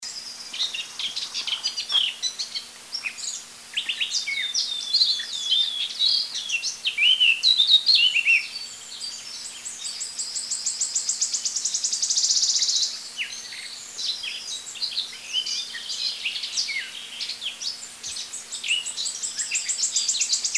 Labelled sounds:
Eurasian Blackcap (Sylvia atricapilla)
- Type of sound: song
- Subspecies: atricapilla
- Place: Hallands Väderö, Sweden
- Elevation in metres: 5
- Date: 2016-05-19 05:07